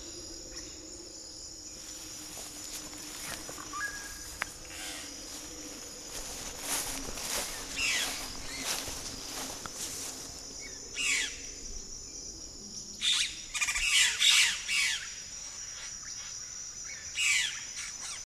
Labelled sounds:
Yellow-rumped Cacique (Cacicus cela)
- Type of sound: call